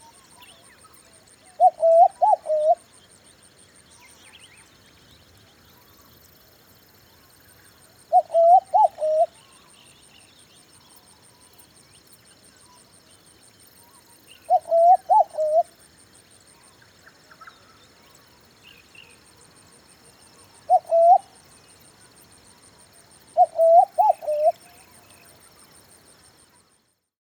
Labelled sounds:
Bar-shouldered Dove (Geopelia humeralis)
- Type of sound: song